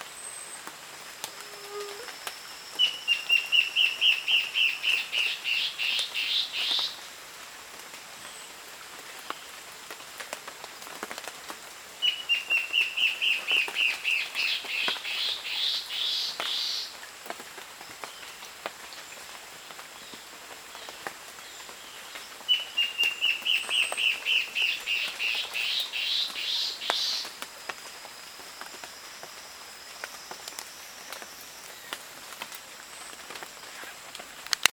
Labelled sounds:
Peruvian Warbling Antbird (Hypocnemis peruviana)
- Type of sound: song